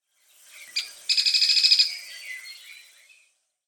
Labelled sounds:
Grey-capped Pygmy Woodpecker (Yungipicus canicapillus)
- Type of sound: song
- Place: Chitwan National Park, Nepal
- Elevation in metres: 200
- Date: 2012-04-02 16:00